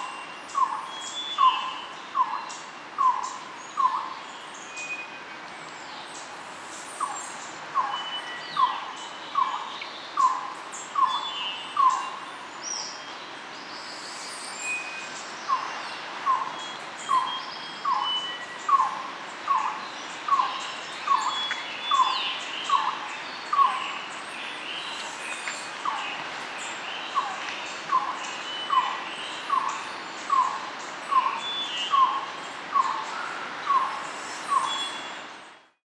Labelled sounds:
Resplendent Quetzal (Pharomachrus mocinno)
- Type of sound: song